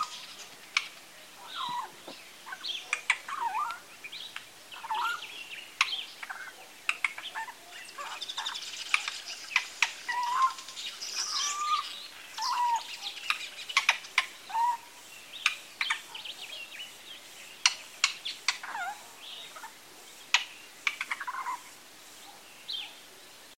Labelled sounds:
Grey-headed Bushshrike (Malaconotus blanchoti)
- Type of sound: call